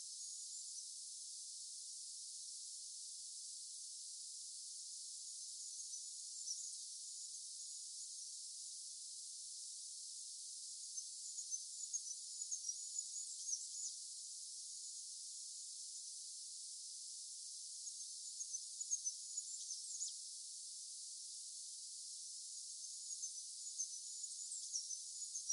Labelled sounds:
Goldcrest (Regulus regulus)
- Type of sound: song